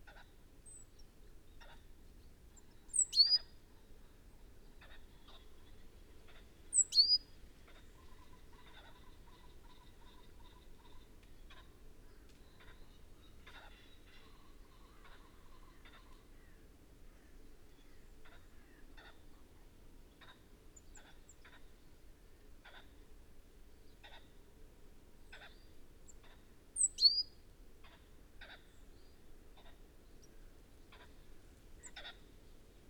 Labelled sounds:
Great Tit (Parus major)
- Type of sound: call